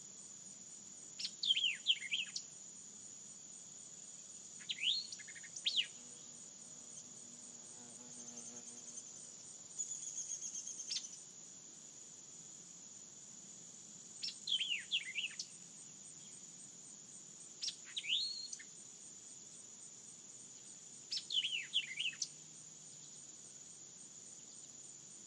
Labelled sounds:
White-eyed Vireo (Vireo griseus)
- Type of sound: call, song
- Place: Fants Grove Wildlife Management Area, Anderson County, South Carolina, United States
- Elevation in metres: 260
- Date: 2015-07-13 07:44